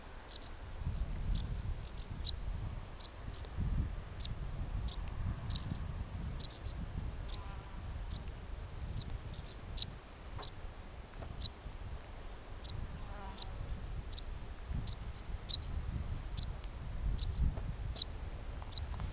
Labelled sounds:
Water Pipit (Anthus spinoletta)
- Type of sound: alarm call
- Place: Osmangazi, Bursa, Turkey
- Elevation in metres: 2100
- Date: 2010-06-19 16:00